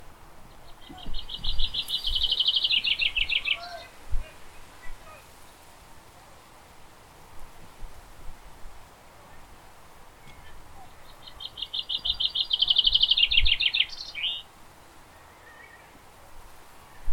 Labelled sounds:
Common Chaffinch (Fringilla coelebs)
- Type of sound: song
- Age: adult
- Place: Baldoyle Racecourse, County Dublin, Ireland
- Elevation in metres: 0
- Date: 2021-06-08 19:30